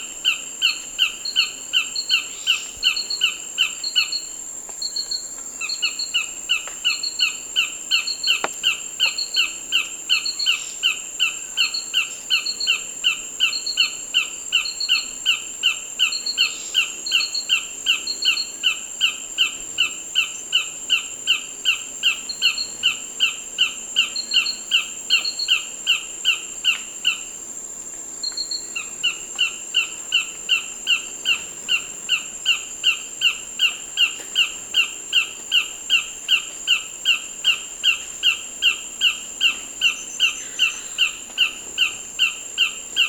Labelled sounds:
Choco Tapaculo (Scytalopus chocoensis)
- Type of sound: song